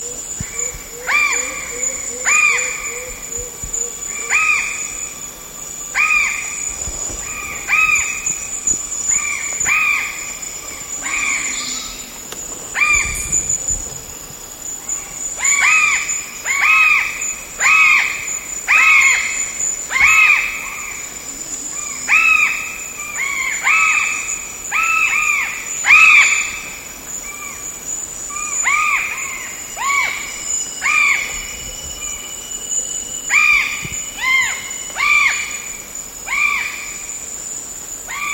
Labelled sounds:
Grey Crow (Corvus tristis)
- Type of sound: song
- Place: Tangguh, West Papua, Indonesia
- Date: 2002-03-28 17:45